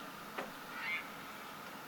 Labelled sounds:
Grey Heron (Ardea cinerea)
- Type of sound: flight call
- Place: Cuenca de Pamplona (near Pamplona), Navarra, Navarra, Spain
- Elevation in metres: 440
- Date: 2020-04-12 03:00